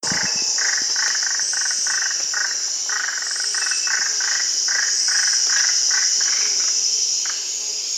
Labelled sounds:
Gilded Barbet (Capito auratus)
- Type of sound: call
- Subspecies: punctatus
- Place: Sani Lodge, Sucumbíos, Ecuador
- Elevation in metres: 240
- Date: 2019-05-23 07:00